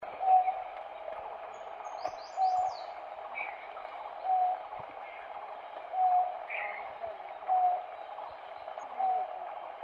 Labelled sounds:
Pin-tailed Green Pigeon (Treron apicauda)
- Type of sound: call, song
- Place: en route Bhalukpong to Sessa, India
- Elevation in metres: 180
- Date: 2017-04-25 06:30